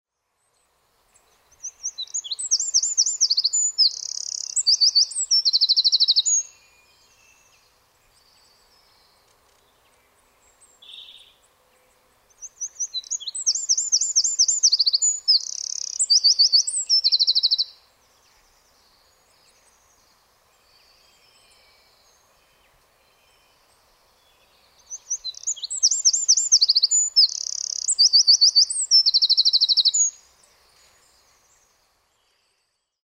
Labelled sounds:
Eurasian Wren (Troglodytes troglodytes)
- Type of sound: song
- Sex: male
- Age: adult
- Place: Blencathra FSC, United Kingdom
- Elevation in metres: 280
- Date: 2022-06-23 06:00
- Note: Territorial song from Bracken-covered slope at the foot of Blease Fell, bordering mixed woodland